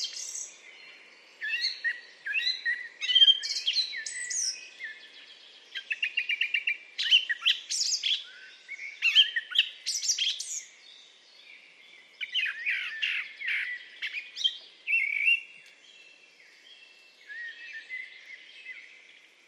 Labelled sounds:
Song Thrush (Turdus philomelos)
- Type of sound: song